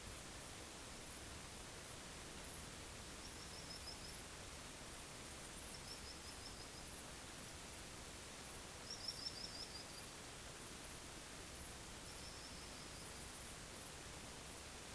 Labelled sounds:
Common Sandpiper (Actitis hypoleucos)
- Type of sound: nocturnal flight call
- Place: EIN Alta Garrotxa - Collada Fonda, Spain
- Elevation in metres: 1300
- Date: 2020-08-16 22:25